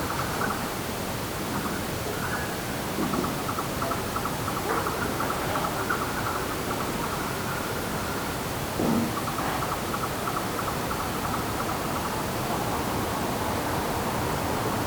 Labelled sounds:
Red-necked Nightjar (Caprimulgus ruficollis)
- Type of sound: song
- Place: Urbanização Mato Santo Espírito, Tavira, Faro, Portugal
- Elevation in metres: 30
- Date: 2020-05-03 00:22